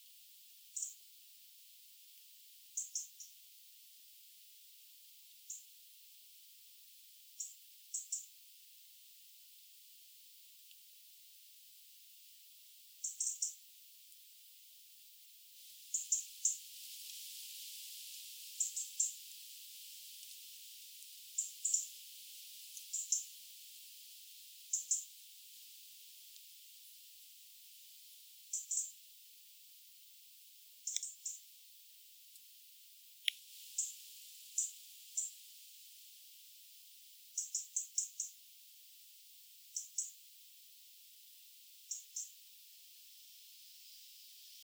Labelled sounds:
European Robin (Erithacus rubecula)
- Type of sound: call